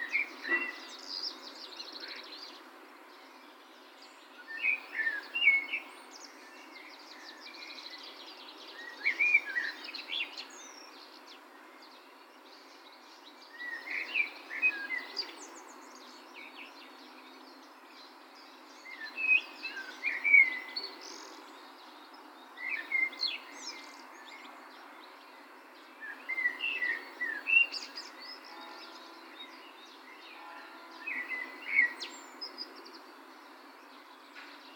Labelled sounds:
Common Blackbird (Turdus merula)